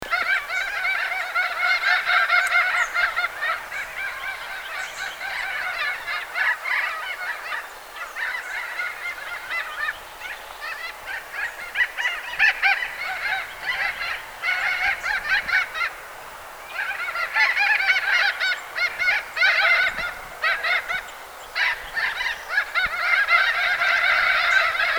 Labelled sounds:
Thick-billed Parrot (Rhynchopsitta pachyrhyncha)
- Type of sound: flight call
- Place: Durango Highway Km 211, Concordia, Sinaloa, Mexico
- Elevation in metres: 2000
- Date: 2015-04-15 10:43
- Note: Calls from a flock of 24 individuals